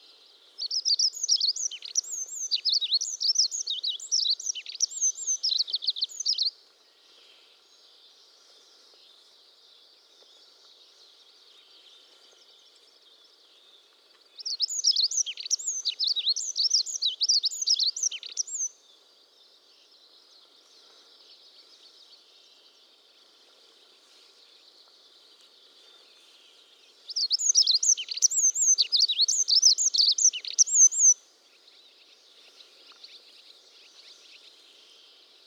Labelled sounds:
Olive-backed Pipit (Anthus hodgsoni)
- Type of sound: song